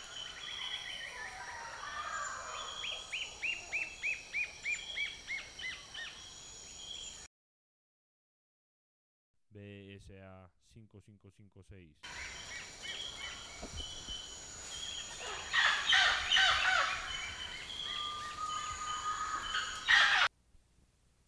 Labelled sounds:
Southern Mealy Amazon (Amazona farinosa)